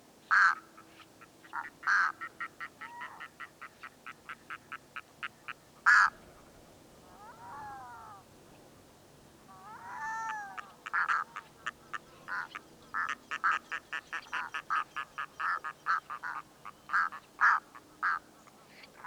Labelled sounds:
Red-throated Loon (Gavia stellata)
- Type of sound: alarm call, call, flight call, song, defensive song, many birds
- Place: Stokkseyri, Southern Region, Iceland
- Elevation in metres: 0
- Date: 2018-08-16 20:00